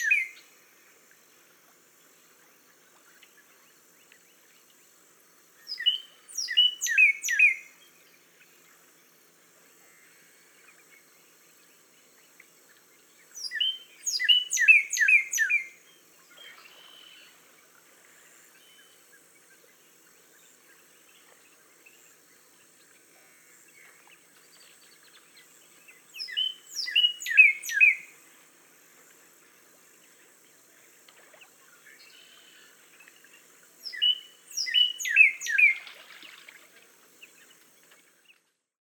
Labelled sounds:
Northern Cardinal (Cardinalis cardinalis)
- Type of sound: song